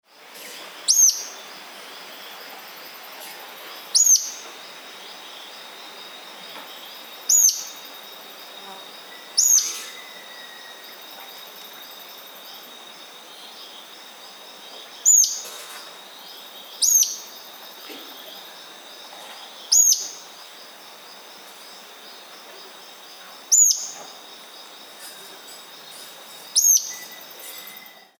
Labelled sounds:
Sulphury Flycatcher (Tyrannopsis sulphurea)
- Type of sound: call
- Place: Pantiacolla Lodge, Madre de Dios, Peru
- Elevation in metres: 420
- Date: 2019-09-28 05:18